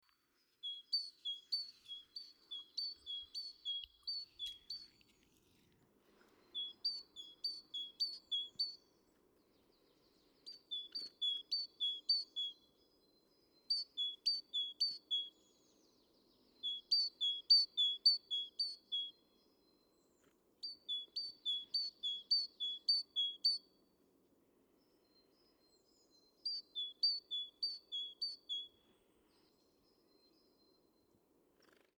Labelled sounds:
Great Tit (Parus major)
- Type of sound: song
- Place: Stange, Hedmark, Norway
- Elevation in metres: 150
- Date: 2021-02-21 15:18